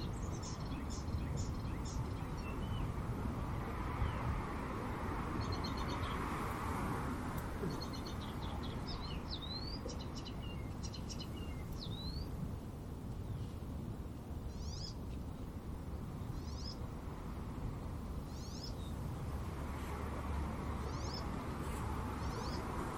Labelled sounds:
Icterine Warbler (Hippolais icterina)
- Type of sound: song